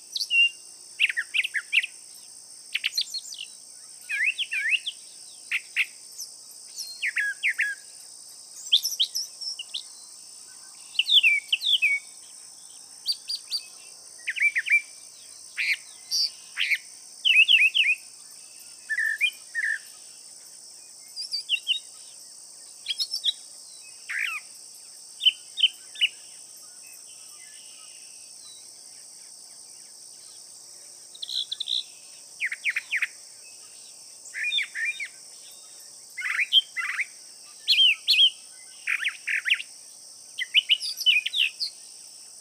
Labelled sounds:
Brown Thrasher (Toxostoma rufum)
- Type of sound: song